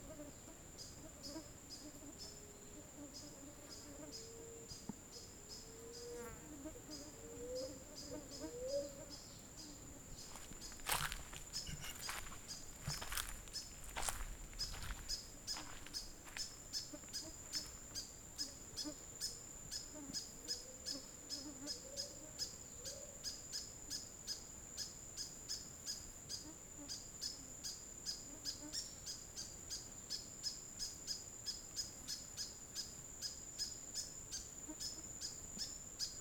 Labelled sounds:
Grey Fantail (Rhipidura albiscapa)
- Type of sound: call
- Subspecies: brenchleyi
- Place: Ipota forest, Vanuatu
- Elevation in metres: 60
- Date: 2020-12-27 14:34